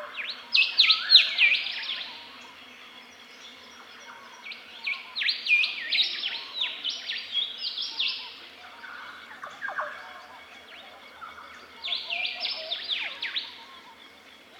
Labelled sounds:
Rufous Whistler (Pachycephala rufiventris)
- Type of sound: song